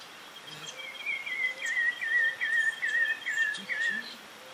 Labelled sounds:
Rufous-browed Peppershrike (Cyclarhis gujanensis)
- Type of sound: call
- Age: adult
- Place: Itauçu, Fazenda Serrinha-Goiás, Brazil
- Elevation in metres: 850
- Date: 2022-07-07 8:03